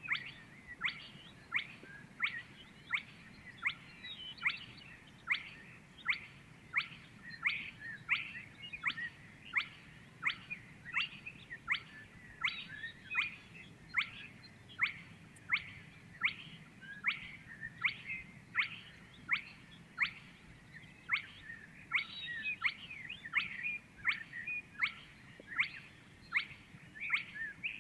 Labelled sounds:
Spotted Crake (Porzana porzana)
- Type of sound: song